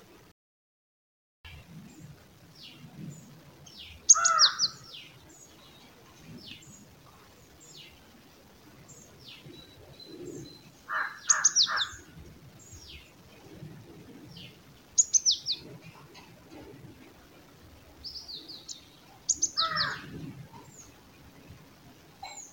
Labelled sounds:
Cinereous Tit (Parus cinereus)